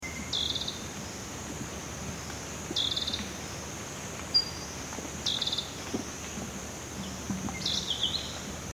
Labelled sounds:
Little Pied Flycatcher (Ficedula westermanni)
- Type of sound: call
- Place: Tambon Tha Sala, Amphoe Phu Ruea, Chang Wat Loei, Thailand
- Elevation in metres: 1500
- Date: 2017-01-13 13:00